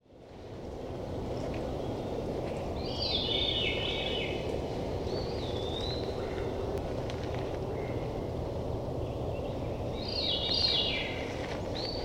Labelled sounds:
Veery (Catharus fuscescens)
- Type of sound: song
- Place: Oak Openings, Lucas County, Ohio, United States
- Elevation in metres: 200
- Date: 2023-05-15 08:00